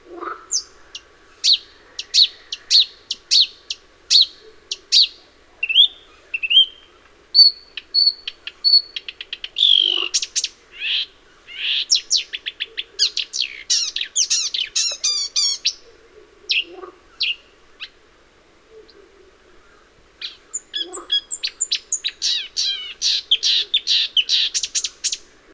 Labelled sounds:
Marsh Warbler (Acrocephalus palustris)
- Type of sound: song